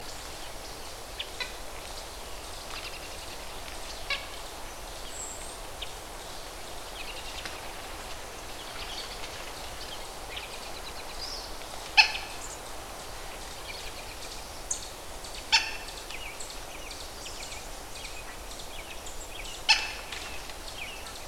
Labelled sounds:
Cooper's Hawk (Accipiter cooperii)
- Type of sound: call
- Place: Floripondio road, Volcan de Nieve, Jalisco 2400 -, Mexico
- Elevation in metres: 2600
- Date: 2002-03-24 18:00